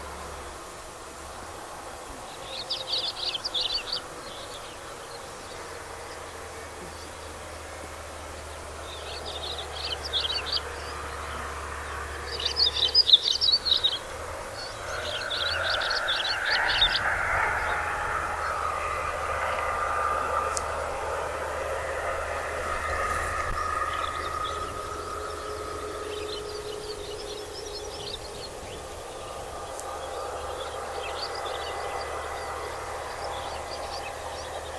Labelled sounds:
Przevalski's Finch (Urocynchramus pylzowi)
- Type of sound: song